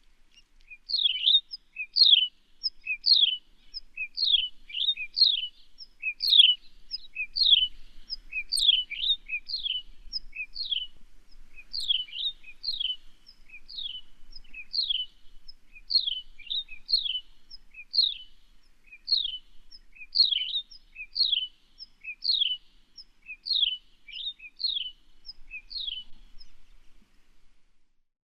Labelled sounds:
Chirruping Wedgebill (Psophodes cristatus)
- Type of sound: song